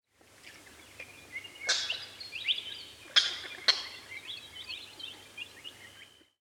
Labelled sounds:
Black-tailed Nativehen (Tribonyx ventralis)
- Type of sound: call
- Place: Mount Wood Homestead area, Sturt NP, New South Wales, Australia
- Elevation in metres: 130
- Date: 2020-08-29 03:30